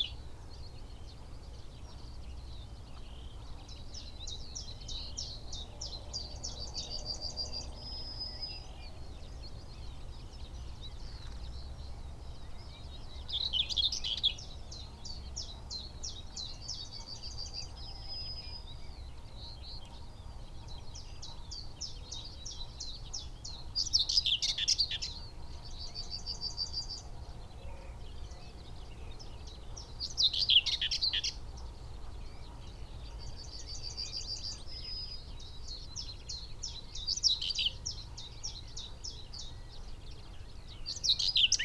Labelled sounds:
Common Chiffchaff (Phylloscopus collybita)